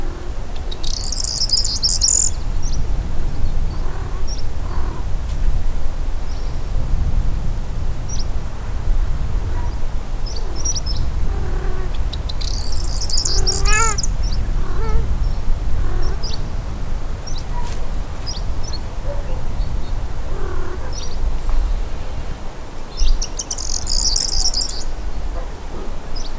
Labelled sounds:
Corn Bunting (Emberiza calandra)
- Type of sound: song
- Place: Isla de la Gomera (near Temocodá), Santa Cruz de Tenerife, Canarias, Spain
- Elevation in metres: 1100
- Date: 2017-01-18 08:30